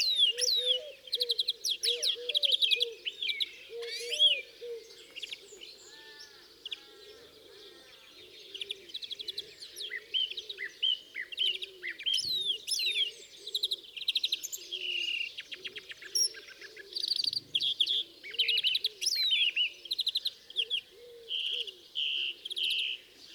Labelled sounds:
European Greenfinch (Chloris chloris)